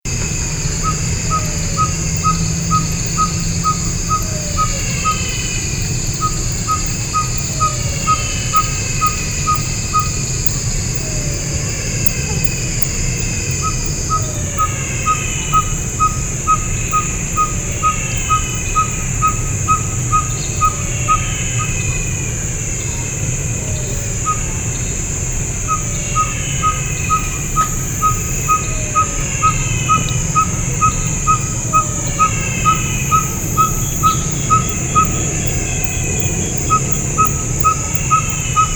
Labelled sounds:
Ferruginous Pygmy Owl (Glaucidium brasilianum)
- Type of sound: song
- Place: Guarayos, Departamento de Santa Cruz, Bolivia
- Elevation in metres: 260
- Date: 2017-03-31 18:30
- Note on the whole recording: We heard this supspecies "tucumanum" or another subspecies here and on many other places for at least 2 years together with G. brasilianum pallens which has in general faster and more variable pace in its song